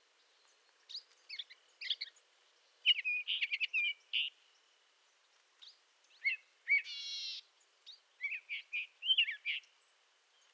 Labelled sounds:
Crissal Thrasher (Toxostoma crissale)
- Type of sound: song